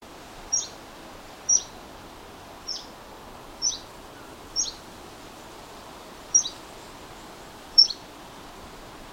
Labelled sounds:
Canary Islands Chiffchaff (Phylloscopus canariensis)
- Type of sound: call
- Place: Erjos, Tenerife, Canarias, Spain
- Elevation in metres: 1000
- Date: 2010-12-14 07:00